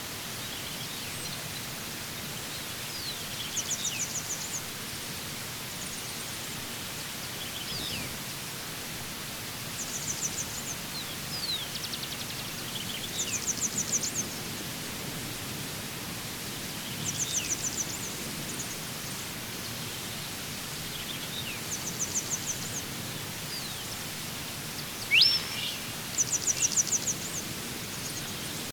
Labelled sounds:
Andean Tinamou (Nothoprocta pentlandii)
- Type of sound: song